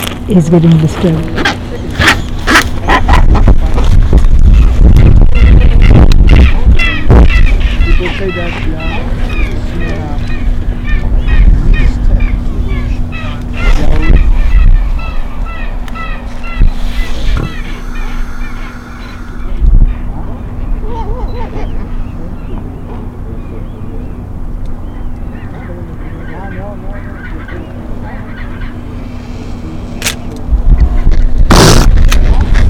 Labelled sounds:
Chinstrap Penguin (Pygoscelis antarcticus)